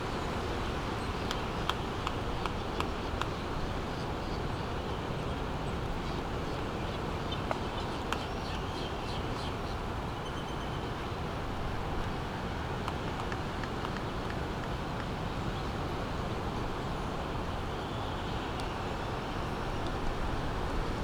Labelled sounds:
Laysan Albatross (Phoebastria immutabilis)
- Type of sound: display